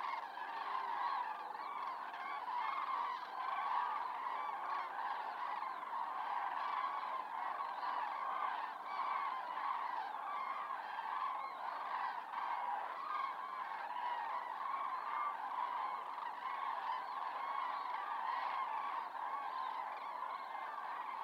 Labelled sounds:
Common Crane (Grus grus)